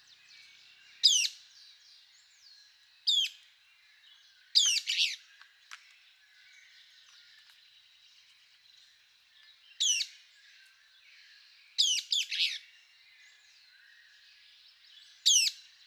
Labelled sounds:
Social Flycatcher (Myiozetetes similis)
- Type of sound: dawn song